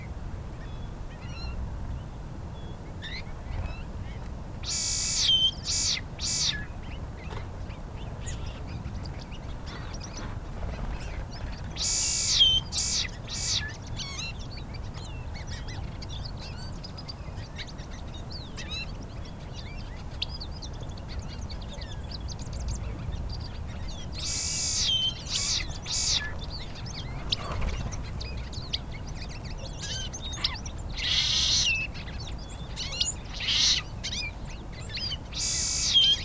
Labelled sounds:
Mourning Sierra Finch (Rhopospina fruticeti)
- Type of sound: song
- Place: Putre, CH, Chile
- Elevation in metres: 3550
- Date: 2005-12-09 06:39
- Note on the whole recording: track T597. Habitat: edge of fields in scrub above village. Weather: Clear, sunny. Perch height: 3m. Distance to observer: 15m. Id-ed by: Sight. Sex of main vocalizer: M. Number vocalizing: 2 to 3